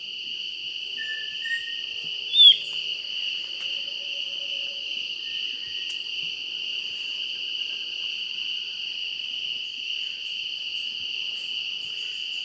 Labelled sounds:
Ochre-breasted Antpitta (Grallaricula flavirostris)
- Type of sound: call
- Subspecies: similis
- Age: adult
- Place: Plataforma, San Martin, Peru
- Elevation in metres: 1600
- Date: 2022-11-09 08:00